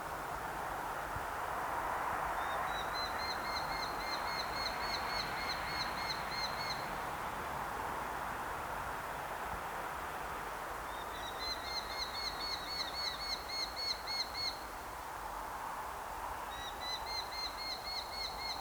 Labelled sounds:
Eurasian Hobby (Falco subbuteo)
- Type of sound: call